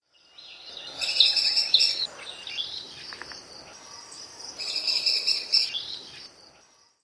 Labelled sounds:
Grey-capped Pygmy Woodpecker (Yungipicus canicapillus)
- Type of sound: call
- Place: Tambon Khao Khram, Amphoe Mueang Krabi, Chang Wat Krabi, Thailand
- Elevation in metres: 20
- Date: 2008-12-24 07:00